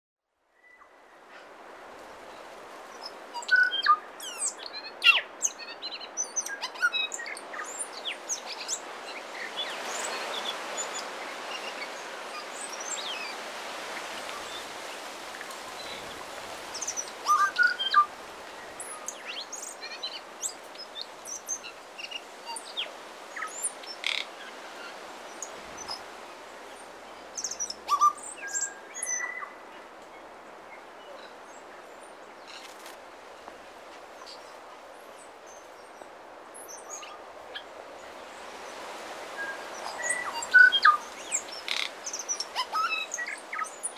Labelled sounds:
Tui (Prosthemadera novaeseelandiae)
- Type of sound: song
- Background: Tui (Prosthemadera novaeseelandiae)
- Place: Pilgrims Cottage, Oban, Southland District, Southland, New Zealand
- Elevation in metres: 20
- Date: 2016-12-19 10:00
- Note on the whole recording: Tsui singing in a garden. Recording Equipment: 2 x Sennheiser MKH 20 in Crown SASS Housing, Sounddevices 702